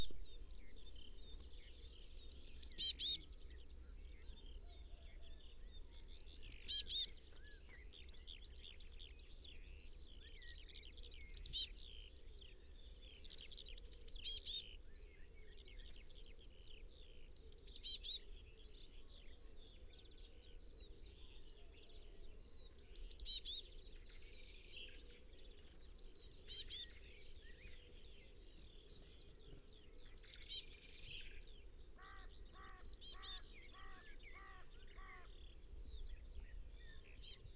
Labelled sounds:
Eurasian Blue Tit (Cyanistes caeruleus)
- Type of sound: song
- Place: Ryedale District (near Helperthorpe), North Yorkshire, England, United Kingdom
- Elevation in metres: 90
- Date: 2015-05-25 05:16